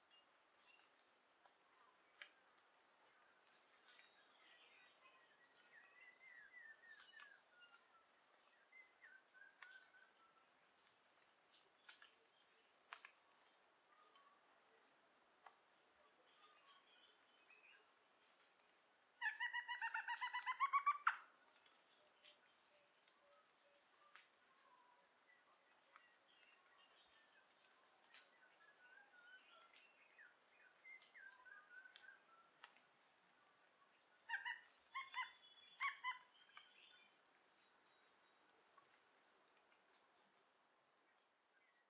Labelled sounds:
Western Nicator (Nicator chloris)
- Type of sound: song